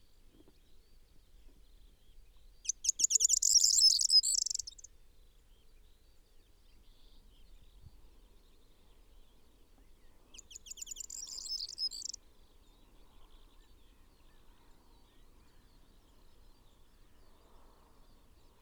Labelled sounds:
Corn Bunting (Emberiza calandra)
- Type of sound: song
- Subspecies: calandra
- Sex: male
- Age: adult
- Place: Ryedale District (near West Lutton), North Yorkshire, England, United Kingdom
- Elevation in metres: 110
- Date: 2023-06-18 06:47